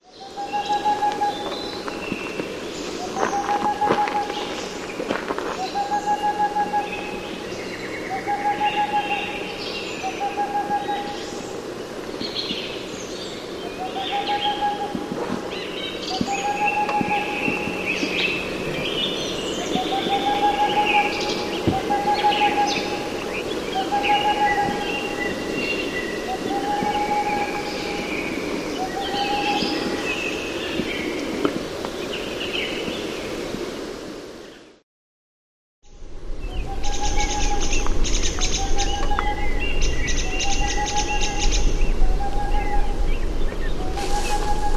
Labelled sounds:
Boreal Owl (Aegolius funereus)
- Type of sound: song
- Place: Norn, Hedemora Municipality, Dalarnas län, Sweden
- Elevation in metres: 220
- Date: 2020-06-20 23:30